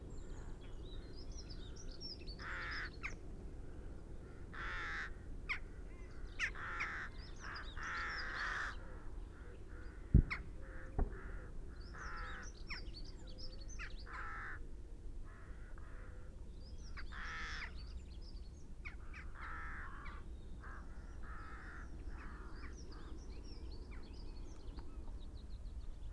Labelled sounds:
Rook (Corvus frugilegus)
- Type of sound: flight call
- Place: Ryedale District (near West Lutton), North Yorkshire, England, United Kingdom
- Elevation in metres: 100
- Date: 2016-02-24 08:05
- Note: Rook flight call ... not filtered ... parabolic ... background noise